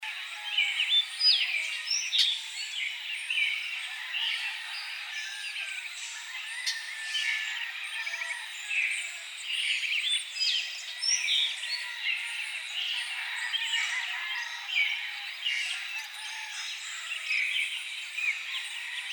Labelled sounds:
Puerto Rican Oriole (Icterus portoricensis)
- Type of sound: call, song
- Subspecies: portoricensis
- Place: Hacienda Juanita's, W of Maricao, Puerto Rico
- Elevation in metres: 500
- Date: 2009-04-02 6:00
- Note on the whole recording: Natural song and calls (two birds, probably a pair?) from trees amid sun coffee plantation. Poor recording, birds were distant